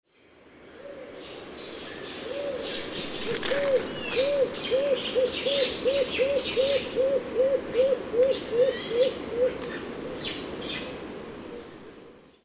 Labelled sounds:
Crimson-crowned Fruit Dove (Ptilinopus porphyraceus)
- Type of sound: song
- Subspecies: fasciatus
- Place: Upolu, Vailima, Villa Vailima, Western Samoa
- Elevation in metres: 190
- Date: 2012-07-13 15:22
- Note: Bird singing in top strata of secondary forest. Recording equipment: Telinga Pro 7 Stereo Dat mic, Sounddevices 702